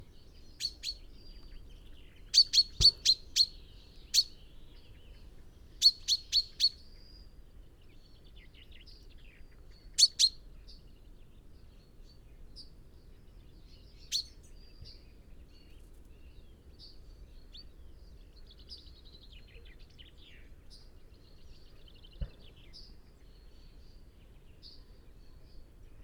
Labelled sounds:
Common Chaffinch (Fringilla coelebs)
- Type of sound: call
- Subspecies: coelebs
- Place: Ryedale District, (near Helperthorpe), North Yorkshire, England, United Kingdom
- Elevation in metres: 80
- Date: 2020-02-23 07:34